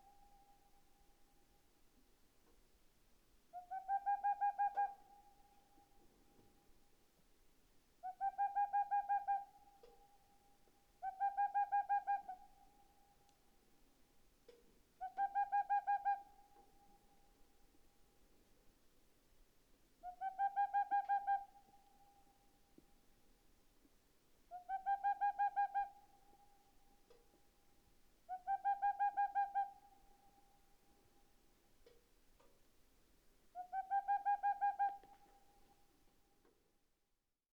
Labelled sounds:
Boreal Owl (Aegolius funereus)
- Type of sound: song